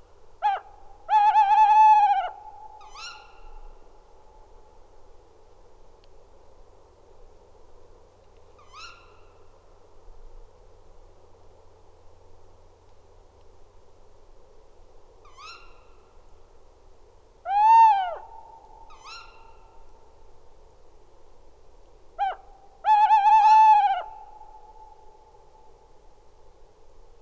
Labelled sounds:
Tawny Owl (Strix aluco)